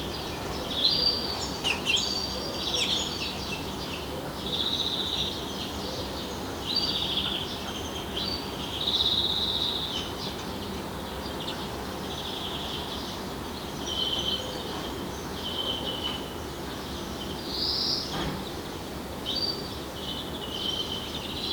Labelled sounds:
European Greenfinch (Chloris chloris)
- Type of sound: song